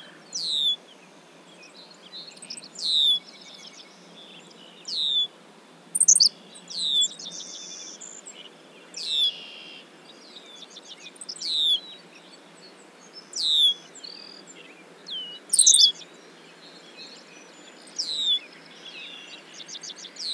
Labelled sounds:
Henslow's Sparrow (Centronyx henslowii)
- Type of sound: song